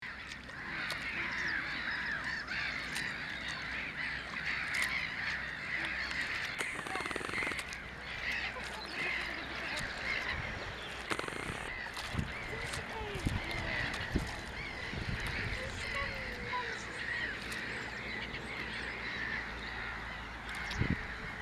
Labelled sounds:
Black-headed Gull (Chroicocephalus ridibundus)
- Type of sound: call
- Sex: female, male
- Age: adult
- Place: Medyn, Pidvolochys'kyi district, Ternopil's'ka oblast, Ukraine
- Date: 2021-04-18 18:10